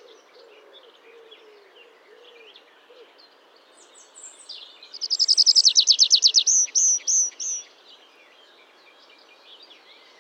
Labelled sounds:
Tree Pipit (Anthus trivialis)
- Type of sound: song